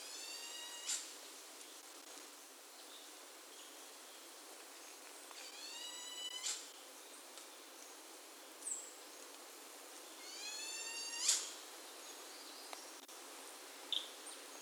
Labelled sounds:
White-throated Woodcreeper (Xiphocolaptes albicollis)